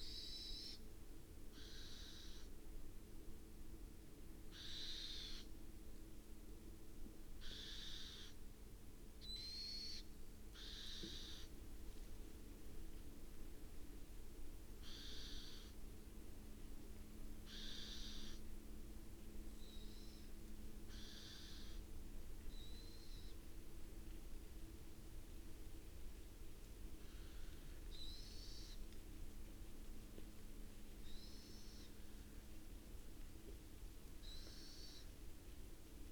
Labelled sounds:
Little Owl (Athene noctua)
- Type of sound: call